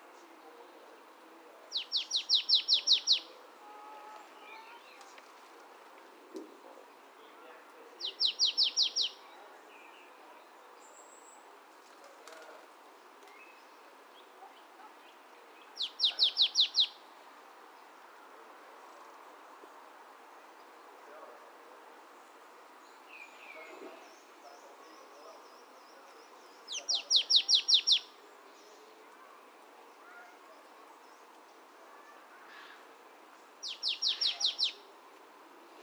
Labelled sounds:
Marsh Tit (Poecile palustris)
- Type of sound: song
- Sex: male
- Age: adult
- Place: Dourmeur, France
- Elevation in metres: 20
- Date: 2023-12-15 12:00
- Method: in the hand